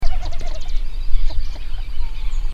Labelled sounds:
Skjeand (Anas clypeata)
- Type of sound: call
- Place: 3 km south of Fishing Lake, SK, Canada
- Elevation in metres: 3
- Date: 2013-06-07 10:18